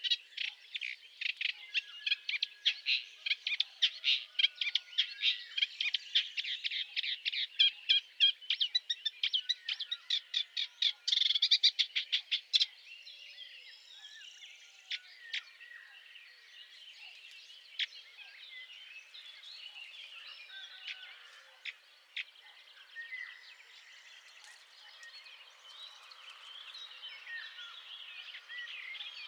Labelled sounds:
Eurasian Reed Warbler (Acrocephalus scirpaceus)
- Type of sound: song